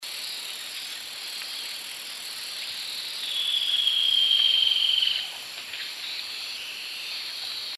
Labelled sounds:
Chestnut-winged Foliage-gleaner (Dendroma erythroptera)
- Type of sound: song
- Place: Parque Estadual Chandless, Santa Rosa do Purus, Acre, Brazil
- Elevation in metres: 250
- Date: 2008-08-04 10:40
- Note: DCB 624-13